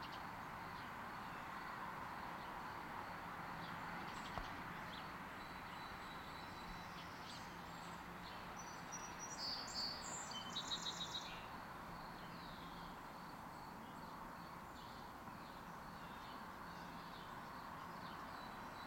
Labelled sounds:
Song Sparrow (Melospiza melodia)
- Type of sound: song